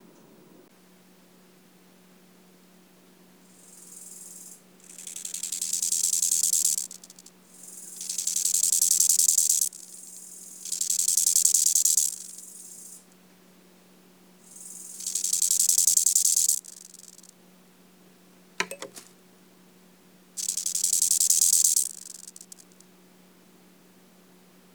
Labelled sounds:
Eisentraut's Bow-winged Grasshopper (Chorthippus eisentrauti)
- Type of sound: calling song
- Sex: male
- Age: adult
- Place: Graubünden, östl. Bivio, Capalotta, Switzerland
- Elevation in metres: 1800
- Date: 1992-10-19
- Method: studio recording